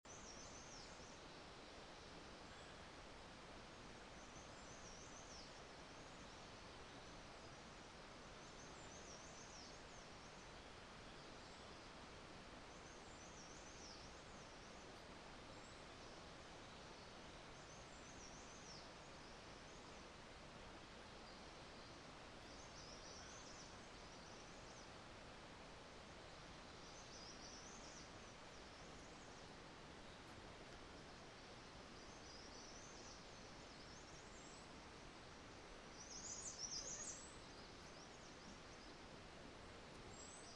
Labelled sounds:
Kloss's Leaf Warbler (Phylloscopus ogilviegranti)
- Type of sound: song
- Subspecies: disturbans
- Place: Tang Jia He Nature Reserve, Sichuan. Near entrance, China
- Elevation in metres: 1300
- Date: 2016-05-31 07:30
- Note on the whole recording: Multiple individuals, but against river background